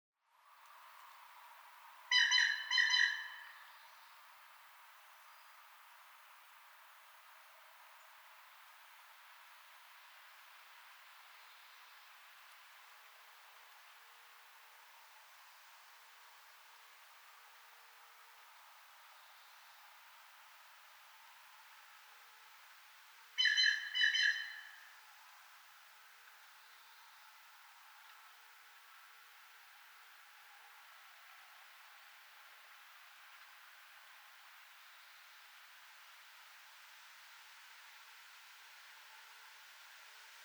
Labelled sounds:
Blue Jay (Cyanocitta cristata)
- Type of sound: call
- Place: Moose Bog, Essex County, Vermont, United States
- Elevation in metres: 360
- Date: 2012-06-01 10:17